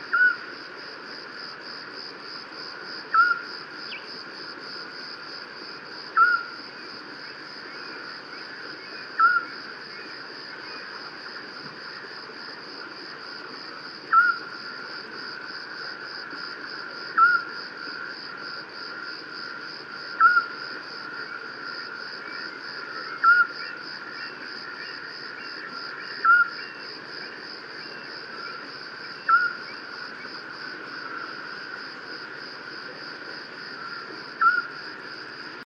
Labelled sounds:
Eurasian Scops Owl (Otus scops)
- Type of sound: call